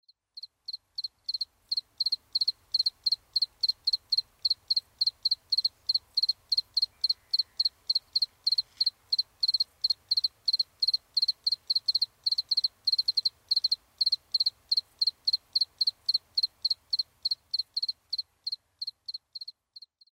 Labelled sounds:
House cricket (Acheta domesticus)
- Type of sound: calling song
- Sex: male
- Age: adult
- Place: Purfleet, Essex, England, United Kingdom
- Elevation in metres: 0
- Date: 2022-08-26 22:25
- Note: Exceptional year for this species, spreading far from the core breeding site at Rainham Landfill. Females attracted to moth trap light. Many nymphs found